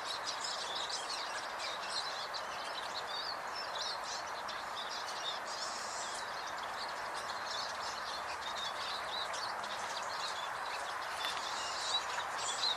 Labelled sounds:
Eurasian Siskin (Spinus spinus)
- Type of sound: call